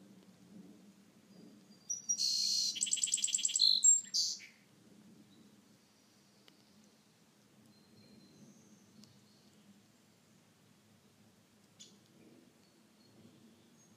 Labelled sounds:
Song Sparrow (Melospiza melodia)
- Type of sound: song